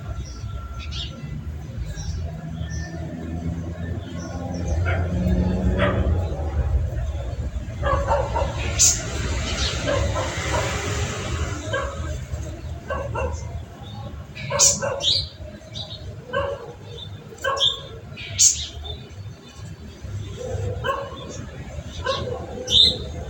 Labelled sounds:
House Sparrow (Passer domesticus)